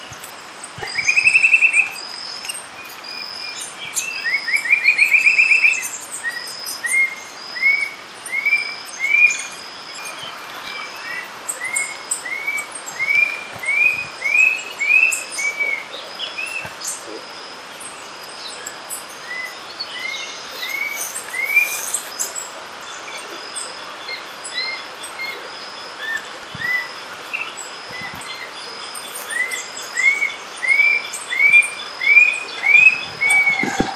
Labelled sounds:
Grey-hooded Attila (Attila rufus)
- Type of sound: song
- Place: Antonina, Parana Pousada Vila Flor Sede Orninthos, Brazil
- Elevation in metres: 120
- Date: 2019-04-14 7:31